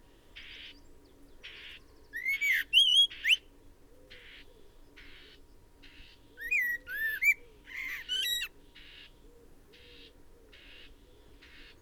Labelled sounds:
Common Blackbird (Turdus merula)